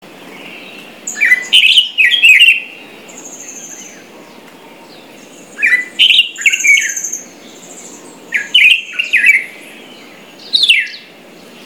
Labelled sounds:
Red-whiskered Bulbul (Pycnonotus jocosus)
- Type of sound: song
- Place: Curepipe, Plaines Wilhems, Mauritius
- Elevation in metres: 600
- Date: 2014-12-09 09:00